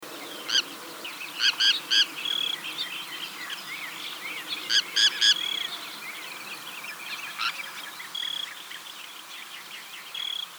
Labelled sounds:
Forster's Tern (Sterna forsteri)
- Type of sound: call
- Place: Upper Newport Bay Nature Preserve, Orange County, California, United States
- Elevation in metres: 0
- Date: 2015-05-17 07:10
- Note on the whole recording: calling whilst perched